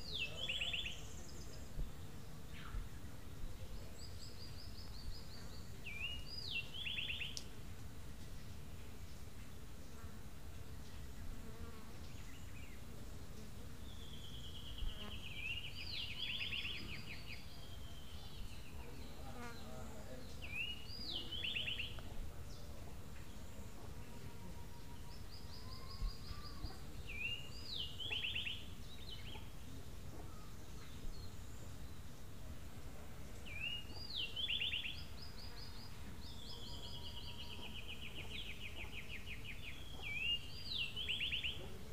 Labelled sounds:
Rufous-breasted Wren (Pheugopedius rutilus)
- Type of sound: song